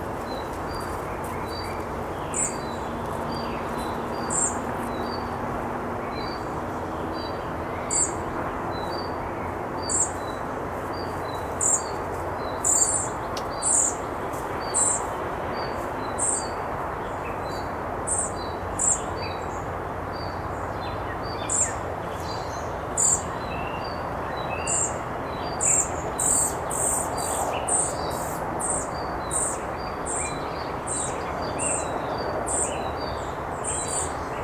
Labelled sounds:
Spotted Flycatcher (Muscicapa striata)
- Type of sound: begging call